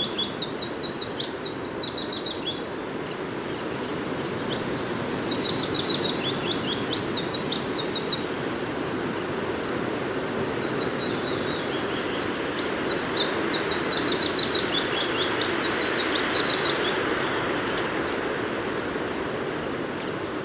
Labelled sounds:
Common Chiffchaff (Phylloscopus collybita)
- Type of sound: song